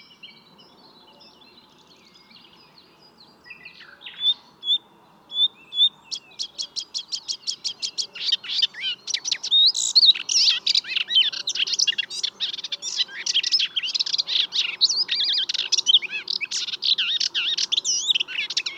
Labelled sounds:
Melodious Warbler (Hippolais polyglotta)
- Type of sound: song